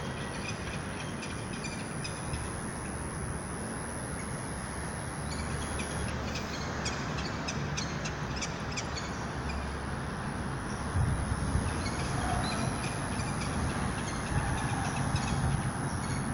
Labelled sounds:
Peregrine Falcon (Falco peregrinus)
- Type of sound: song
- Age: adult
- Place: Costa del Este, near Panama City, Panama
- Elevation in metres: 10
- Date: 2020-10-13 08:50
- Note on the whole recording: Peregrine was flying near tall buildings, about 15 floors up. It flew to a different building (and I followed partway), landed on a balcony railing, then flew back over my head (still about 15 floors off the ground) to where it had been first. I clearly saw the hood of the adult as it flew overhead. Then it flew over my head again and left the area. There was some noise from traffic, power equipment, and construction